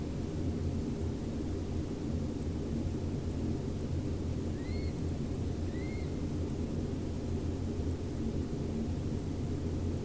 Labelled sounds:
Little Grebe (Tachybaptus ruficollis)
- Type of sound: call
- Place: Loosbroek, Bernheze, Noord-Brabant, Netherlands
- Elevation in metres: 10
- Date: 2021-05-01 00:56